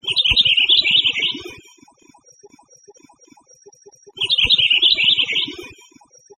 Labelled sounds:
Cassin's Finch (Haemorhous cassinii)
- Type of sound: song
- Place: Seattle, WA, United States
- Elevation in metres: 50
- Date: 2006-04-10 08:00